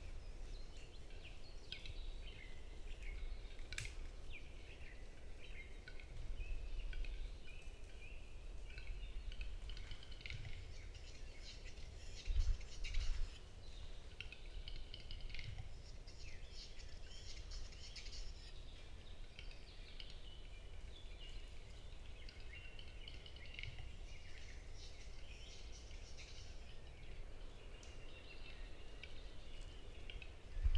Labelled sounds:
Western Capercaillie (Tetrao urogallus)
- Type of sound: song